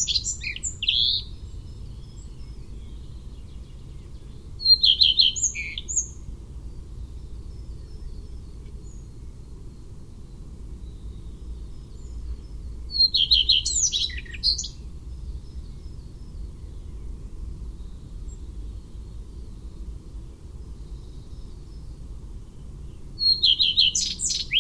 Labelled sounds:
Common Redstart (Phoenicurus phoenicurus)